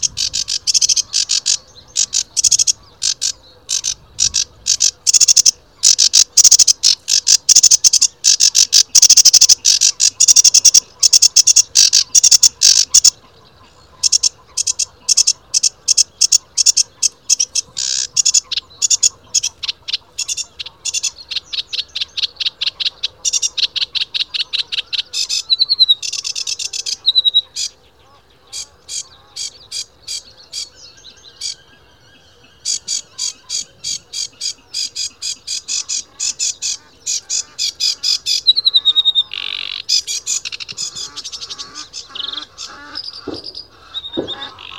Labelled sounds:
Sedge Warbler (Acrocephalus schoenobaenus)
- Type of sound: song